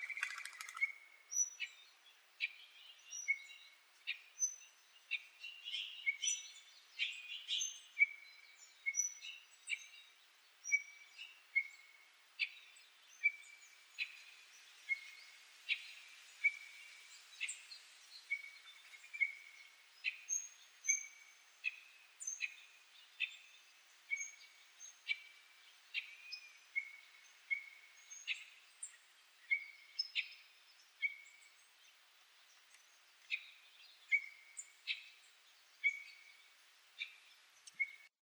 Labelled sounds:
Bullock's Oriole (Icterus bullockii)
- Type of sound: call